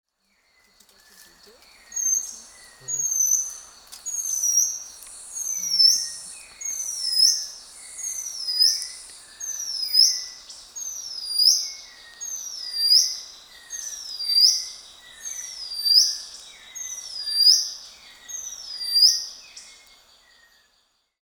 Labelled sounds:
Brazilian Laniisoma (Laniisoma elegans)
- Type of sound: canto
- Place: REGUA - Trilha Verde - Cota 1350, Brazil
- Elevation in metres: 400
- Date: 2019-11-04 15:45